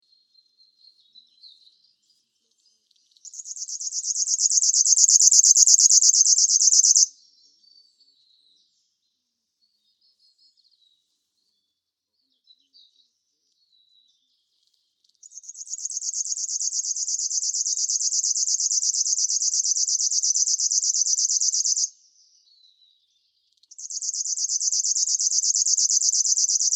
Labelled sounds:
River Warbler (Locustella fluviatilis)
- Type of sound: song
- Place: Lauwersmeer, Groningen, Netherlands
- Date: 2007-05-17 09:10